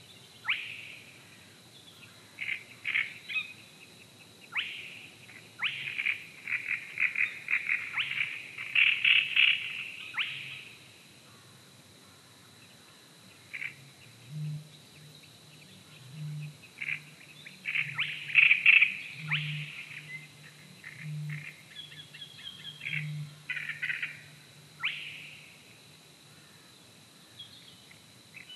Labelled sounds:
Great Reed Warbler (Acrocephalus arundinaceus)
- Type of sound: song